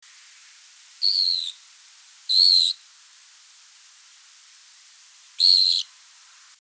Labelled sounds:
Great Grey Shrike (Lanius excubitor)
- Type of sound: call
- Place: Feldmark Hagenheim/Hofstetten, near Landsberg, Oberbayern, Bayern, Germany
- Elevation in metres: 650
- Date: 2015-10-25 07:52
- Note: On an exponated high branch of a big hedge in the fields, seen here the fourth time. Call before he took off . HPF to cut the sunday(!) noise of agriculture machines